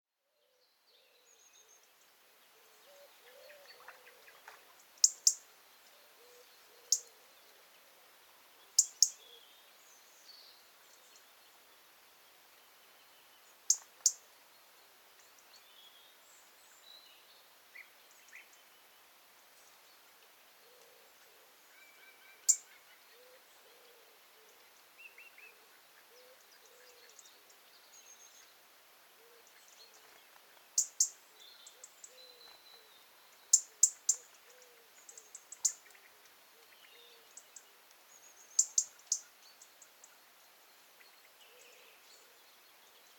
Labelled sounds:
European Robin (Erithacus rubecula)
- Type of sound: call
- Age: adult
- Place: Valle del Guadiato (near Villaviciosa de Córdoba), Córdoba, Andalucía, Spain
- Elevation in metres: 320
- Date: 2023-11-21
- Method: in the hand